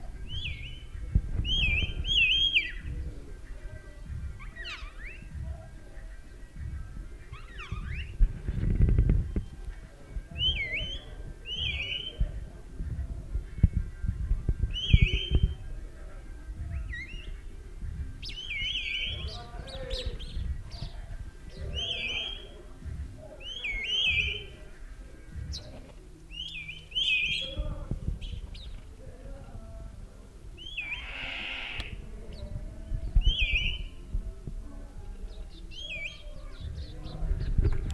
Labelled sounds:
Tristram's Starling (Onychognathus tristramii)
- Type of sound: call, song
- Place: Aqaba Qasabah District, Aqaba Governorate, Jordan
- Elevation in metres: 1100
- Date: 2019-02-19 14:30
- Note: Calls or songs or something else, I don't know